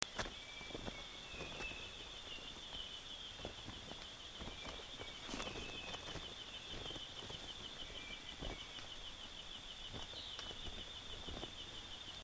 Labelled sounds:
Yellow-backed Oriole (Icterus chrysater)
- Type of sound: song
- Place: La Luchata, above Galan, Serrania de los Yariguies, Santander, Colombia
- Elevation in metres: 2000